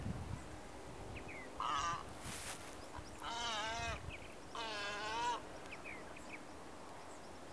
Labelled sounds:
Great Egret (Ardea alba)
- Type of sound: song
- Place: La Vela De Coro (near Coro), Miranda, Falcón, Venezuela
- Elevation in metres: 10
- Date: 2024-01-18 16:30